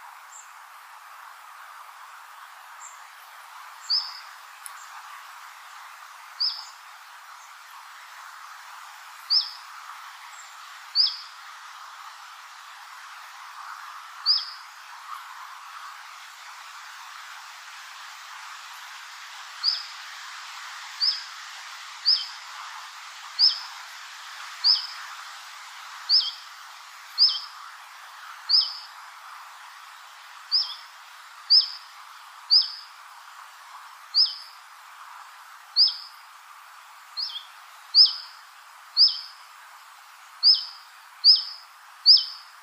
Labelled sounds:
Common Chiffchaff (Phylloscopus collybita)
- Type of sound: call